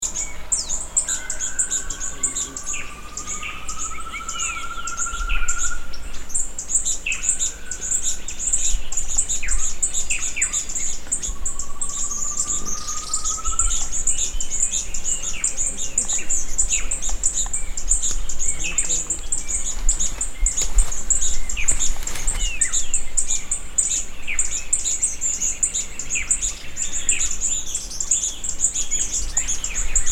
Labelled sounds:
Green-crowned Plovercrest (Stephanoxis lalandi)
- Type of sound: song
- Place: Macaé de Cima, Nova Friburgo, RJ, Brazil
- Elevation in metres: 1300
- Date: 2014-10-04 09:33
- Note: Singing (lekking) birds about 15m away in thicket in bend of road up to Macae